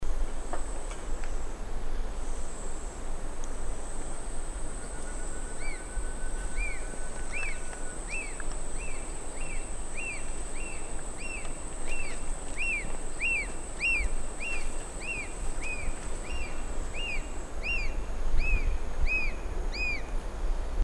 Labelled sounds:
Barred Hawk (Morphnarchus princeps)
- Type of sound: flight call
- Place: Panama Santa Fe-Río Luís Road, 10km WNW from Santa Fe, Veraguas, Panama
- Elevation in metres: 750
- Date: 2008-07-19 13:00